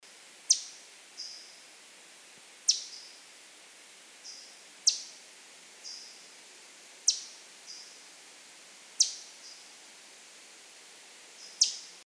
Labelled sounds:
Swainson's Warbler (Limnothlypis swainsonii)
- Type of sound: call
- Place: Roan Mountain, Carter County, Tennessee, United States
- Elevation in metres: 800
- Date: 2016-08-08 11:49
- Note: Same individual as XC330627